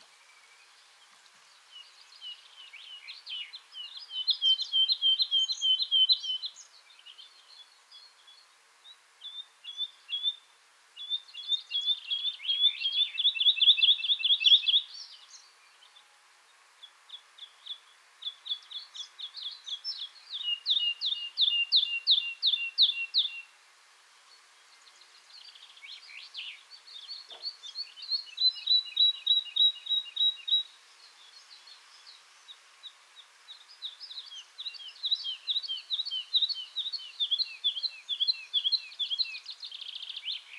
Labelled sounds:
Woodlark (Lullula arborea)
- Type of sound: song